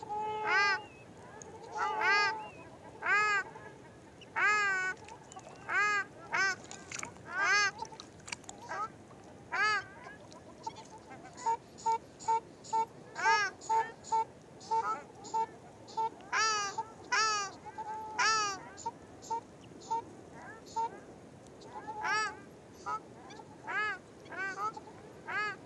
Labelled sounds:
Ruddy Shelduck (Tadorna ferruginea)
- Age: adult
- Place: Isla de Lanzarote (near La Hoya), Las Palmas, Canarias, Spain
- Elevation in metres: 0
- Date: 2024-02-13 20:30